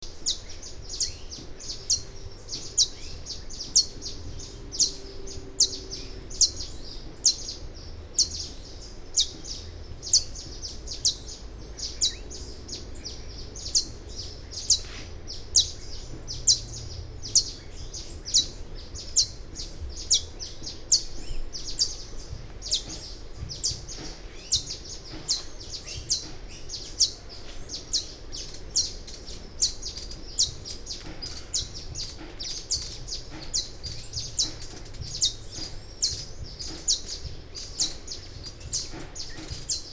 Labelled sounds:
Green Honeycreeper (Chlorophanes spiza)
- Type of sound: call
- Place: Henri Pittier National Park, Ocumare de la Costa de Oro, Aragua, Venezuela
- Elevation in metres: 120
- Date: 2009-02-13 17:00